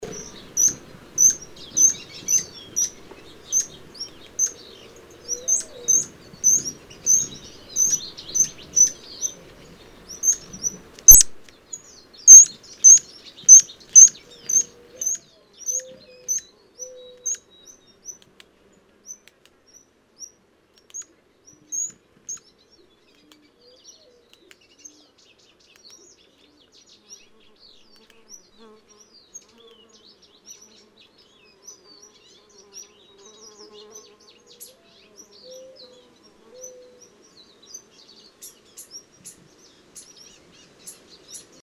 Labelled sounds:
Blue-throated Mountaingem (Lampornis clemenciae)
- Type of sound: call, tick
- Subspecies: bessophilus
- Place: Portal, Arizona, United States
- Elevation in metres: 1400
- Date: 2015-06-13 12:56